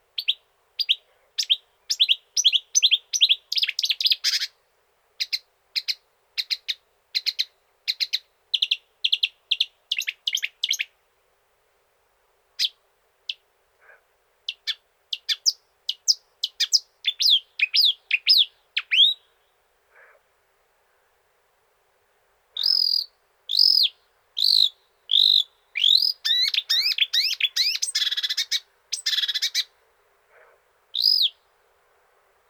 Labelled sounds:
Marsh Warbler (Acrocephalus palustris)
- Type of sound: song